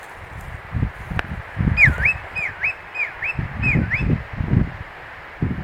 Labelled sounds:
Bristle-thighed Curlew (Numenius tahitiensis)
- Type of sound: call
- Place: Kahuku, Honolulu County, Hawaii, United States
- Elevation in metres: 0
- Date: 2014-12-27 08:00